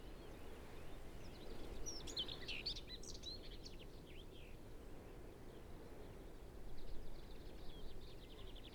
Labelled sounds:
Lesser Whitethroat (Curruca curruca)
- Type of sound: song
- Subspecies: curruca
- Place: Ryedale District (near Helperthorpe), North Yorkshire, England, United Kingdom
- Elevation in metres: 90
- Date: 2021-05-09 06:33